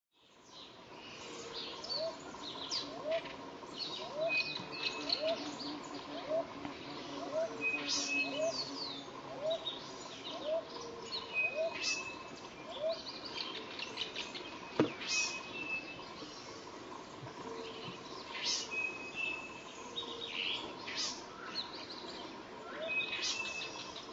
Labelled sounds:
Ecuadorian Ground Dove (Columbina buckleyi)
- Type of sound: song
- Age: adult
- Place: Reserva Ecológica Arenillas, El Oro, Ecuador
- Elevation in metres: 40
- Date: 2014-06-07 08:00